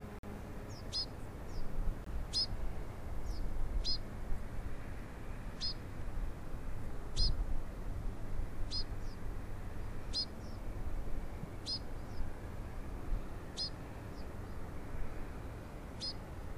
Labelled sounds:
White-winged Snowfinch (Montifringilla nivalis)
- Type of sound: begging call
- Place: Sölden (near Solden), Imst District, Tyrol, Austria
- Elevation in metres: 2800
- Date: 2014-08-02 12:52